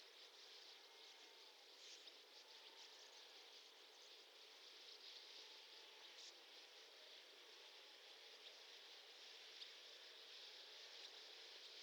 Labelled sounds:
Sand Martin (Riparia riparia)
- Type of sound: flight call